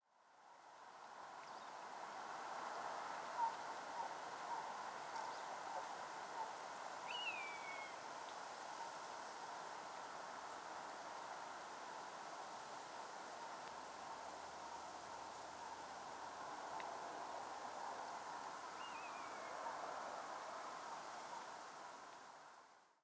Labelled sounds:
Common Buzzard (Buteo buteo)
- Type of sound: call, flight call
- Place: Robertsfors Ö, Robertsfors Municipality, Västerbottens län, Sweden
- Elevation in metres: 0
- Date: 2022-09-01 07:00
- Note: Calls from passage bird